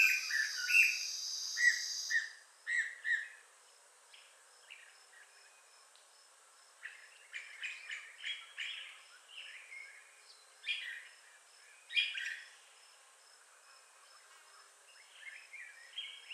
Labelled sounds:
Brown-crested Flycatcher (Myiarchus tyrannulus)